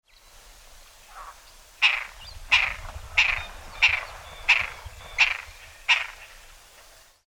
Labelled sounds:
Lilac-breasted Roller (Coracias caudatus)
- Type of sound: call
- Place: Serengeti National Park (Lobo), Mara, Tanzania
- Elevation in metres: 1800
- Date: 2011-11-17 07:54
- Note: Habitat: savannah and grassland